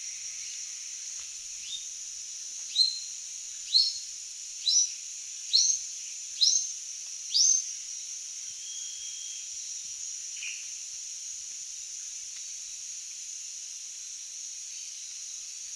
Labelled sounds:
Orange-eyed Flatbill (Tolmomyias traylori)
- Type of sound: song